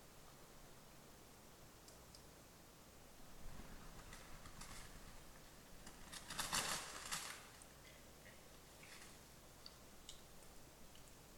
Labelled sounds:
Hazel Grouse (Tetrastes bonasia)
- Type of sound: song